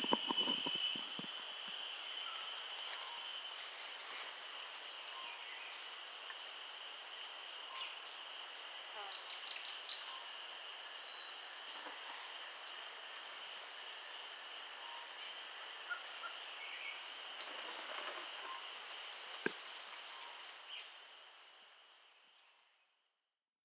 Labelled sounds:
Grey-headed Kite (Leptodon cayanensis)
- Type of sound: song